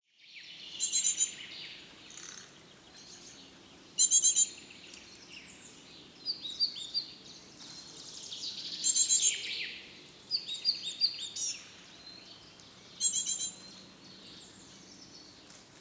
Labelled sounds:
Great Tit (Parus major)
- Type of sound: call
- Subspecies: intermedius
- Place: Darkesh, Maneh Va Samalqan, North Khorasan Province, Iran
- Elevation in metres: 1600
- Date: 2022-04-29 19:20